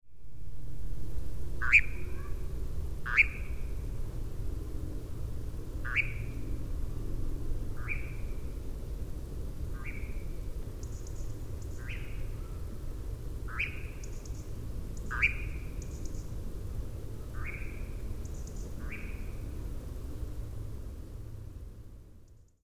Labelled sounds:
European Nightjar (Caprimulgus europaeus)
- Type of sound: flight call
- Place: Dur Hill Down, New Forest, Hampshire, United Kingdom
- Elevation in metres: 70
- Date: 2009-08-11 21:00